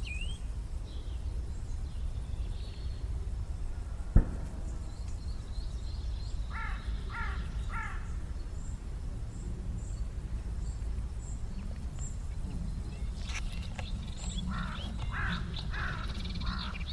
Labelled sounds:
Melodious Warbler (Hippolais polyglotta)
- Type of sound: Various songs types